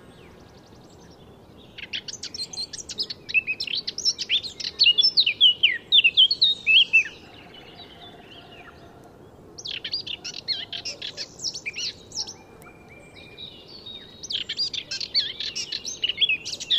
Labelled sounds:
Eurasian Blackcap (Sylvia atricapilla)
- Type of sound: song